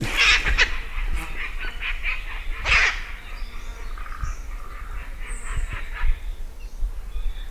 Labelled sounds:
Solomons Cockatoo (Cacatua ducorpsii)
- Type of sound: alarm call, call
- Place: Mt. Balbi, Autonomous Region of Bougainville, Papua New Guinea
- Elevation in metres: 2008
- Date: 2022-11-05 11:35